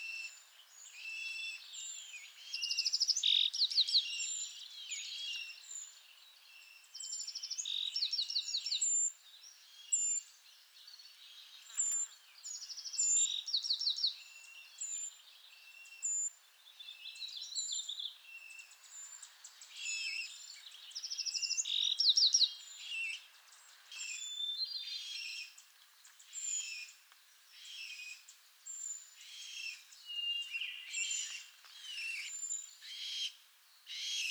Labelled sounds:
Hepatic Tanager (Piranga hepatica)
- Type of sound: begging call